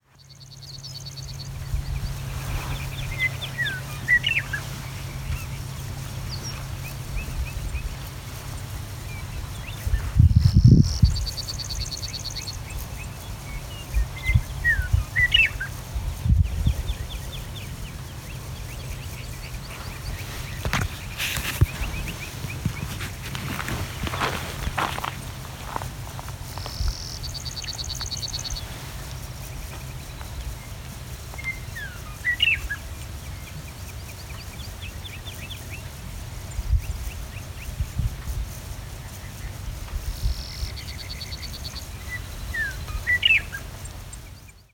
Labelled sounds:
Western Meadowlark (Sturnella neglecta)
- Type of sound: call, song
- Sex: male
- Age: adult
- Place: CR 114, Weld County, Colorado, United States
- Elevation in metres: 1700
- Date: 2021-07-11 6:54
- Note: natural vocalizations from on the ground in the prairie